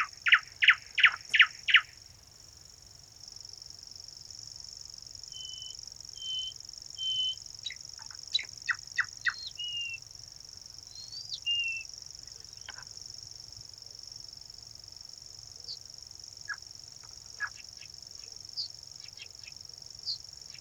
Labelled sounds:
Thrush Nightingale (Luscinia luscinia)
- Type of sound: song